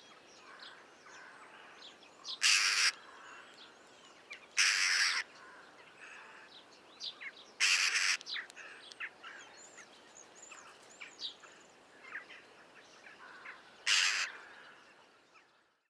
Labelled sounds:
Western Jackdaw (Coloeus monedula)
- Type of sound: call